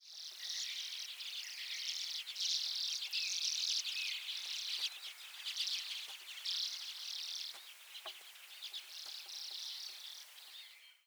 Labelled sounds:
Common Redpoll (Acanthis flammea)
- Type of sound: flight call
- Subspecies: flammea
- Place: Koitjärve, Kuusalu Parish, Harju maakond, Estonia
- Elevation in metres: 80
- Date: 2021-04-13 08:00
- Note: A flock. HPF